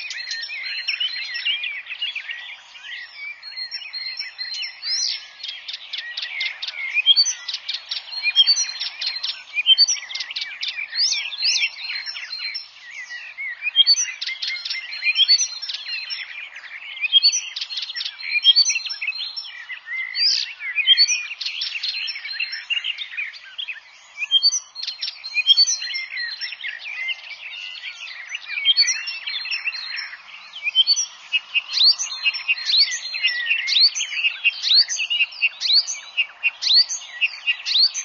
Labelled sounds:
Blyth's Reed Warbler (Acrocephalus dumetorum)